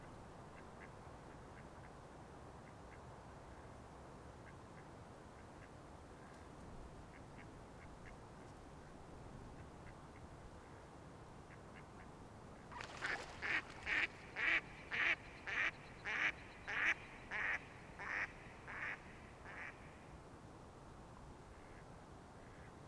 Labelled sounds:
Mallard (Anas platyrhynchos)
- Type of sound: call, flight call, landing on the water, wing beats
- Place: Gmina Rydzyna (near Kłoda), leszczyński, Wielkopolskie, Poland
- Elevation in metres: 80
- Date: 2021-03-16 14:40